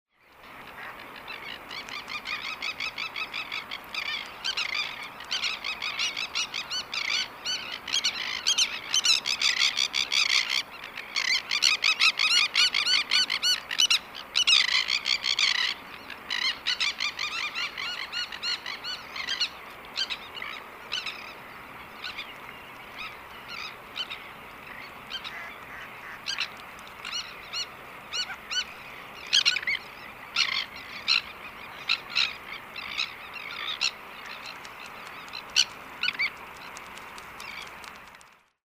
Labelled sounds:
Elegant Tern (Thalasseus elegans)
- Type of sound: flight call
- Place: J Street Marina, Chula Vista, San Diego Co, California, United States
- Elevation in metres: 0
- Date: 2019-07-08 06:10
- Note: pair doing tandem display flight